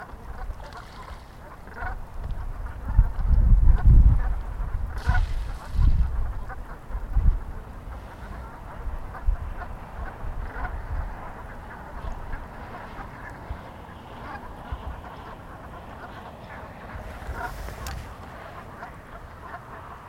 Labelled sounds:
Bufflehead (Bucephala albeola)
- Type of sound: wing beating
- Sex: male
- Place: Sandy Hook, Monmouth Co., NJ, United States
- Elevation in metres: 0
- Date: 2020-12-28 08:00
- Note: Bay